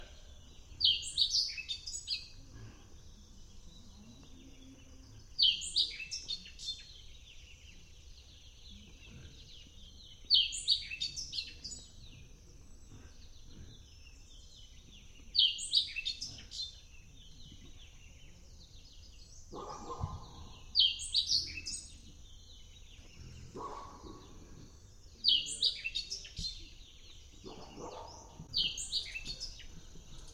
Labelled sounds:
Orange-billed Nightingale-Thrush (Catharus aurantiirostris)
- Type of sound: pigs and dogs, song
- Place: La grande Palapa Milpa Alta (near Ciudad de México), Ciudad de México, Mexico
- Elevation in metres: 2900
- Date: 2016-06-26 08:30